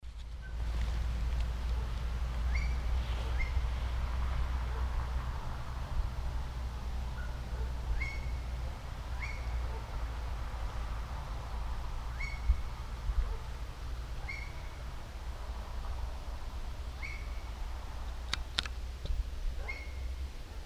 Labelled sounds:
Tawny Owl (Strix aluco)
- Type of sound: call
- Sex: female
- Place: Meaka auzoa, Irun, Guipúzcoa, Euskadi, Spain
- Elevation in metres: 50
- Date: 2015-12-03 18:00